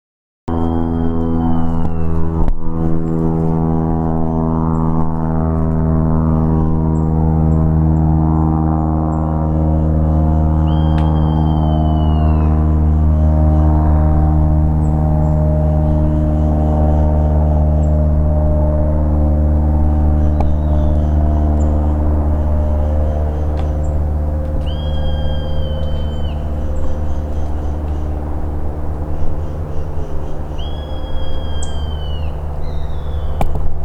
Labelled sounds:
Short-tailed Hawk (Buteo brachyurus)